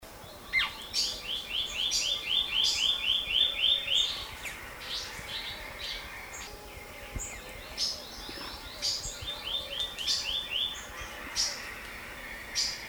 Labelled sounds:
Scrub Greenlet (Hylophilus flavipes)
- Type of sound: song
- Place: Puerto Lopez, Meta, Colombia
- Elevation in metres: 170
- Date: 2013-03-05 09:30